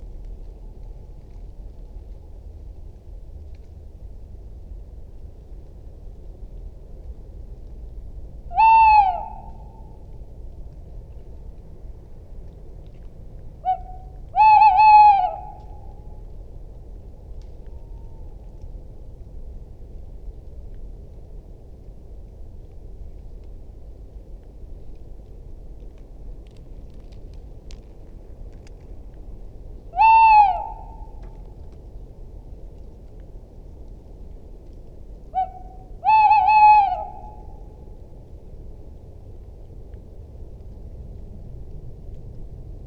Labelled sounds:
Tawny Owl (Strix aluco)
- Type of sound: song